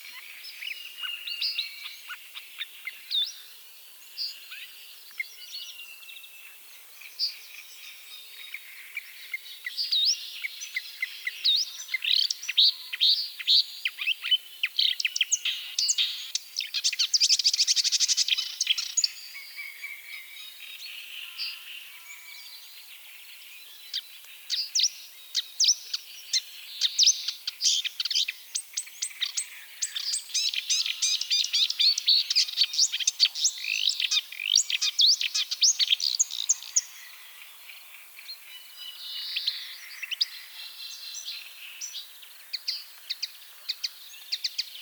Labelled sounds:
Marsh Warbler (Acrocephalus palustris)
- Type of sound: song
- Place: near Finning, Landsberg/Lech, Oberbayern, Bayern, Germany
- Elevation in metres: 650
- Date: 2017-06-24 05:51
- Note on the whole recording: Part one from altogether nearly 19 minutes which the M.W. sang without break - then stopped for a little break of 2 minutes - than continued. This Warbler seemingly prefers phrases of Chloris chloris (p.e. 00:42) and alarm calls of Cyanister caeruleus (1:30, 2:1, 3:40, 7:40) or Parus major (3:15), not often calls of Turdus merula. Some passages are extremely fast and comlplex (p.e. 4:11, 5:14, 7:22). 7:29 could be an imitation of Anthus trivialis. Second part XC377586